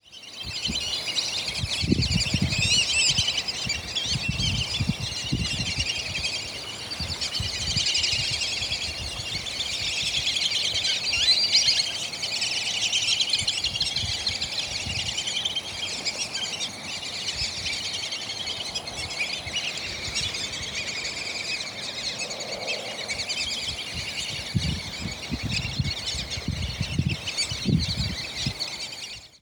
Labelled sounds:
Black-bellied Whistling Duck (Dendrocygna autumnalis)
- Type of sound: call
- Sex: female, male
- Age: adult
- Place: Estero Llano Grande SP, Hidalgo County, Texas, United States
- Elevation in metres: 20
- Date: 2022-02-23 14:31
- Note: natural vocalization from about 500 individuals in a pond